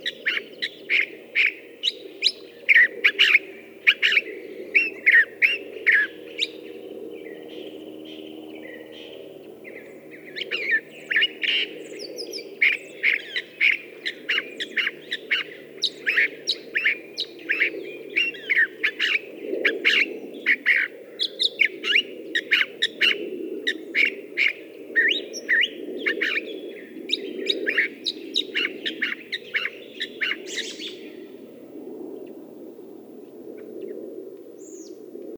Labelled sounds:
California Thrasher (Toxostoma redivivum)
- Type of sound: song